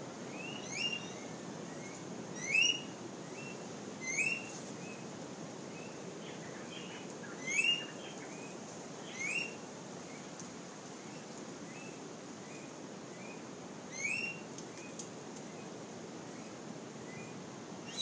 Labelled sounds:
Samoan Starling (Aplonis atrifusca)
- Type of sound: call